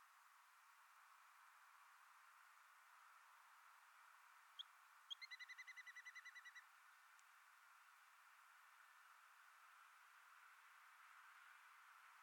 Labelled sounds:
Little Grebe (Tachybaptus ruficollis)
- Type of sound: nocturnal flight call
- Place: Topsham, Devon, England, United Kingdom
- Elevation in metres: 10
- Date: 2021-07-17 01:00